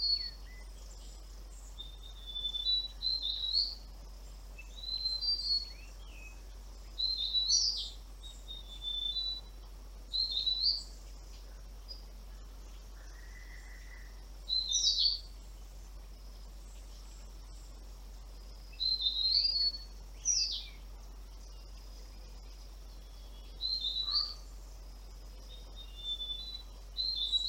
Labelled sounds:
Mountain Tailorbird (Phyllergates cucullatus)